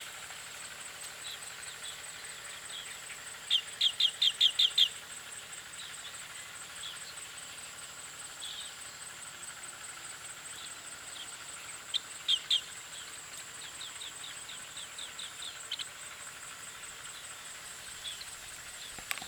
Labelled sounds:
Asian Green Bee-eater (Merops orientalis)
- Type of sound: call
- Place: eBird hotspot: Baan Maka Nature Lodge, Kaeng Krachan, Thailand
- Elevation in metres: 130
- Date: 2023-02-10 18:21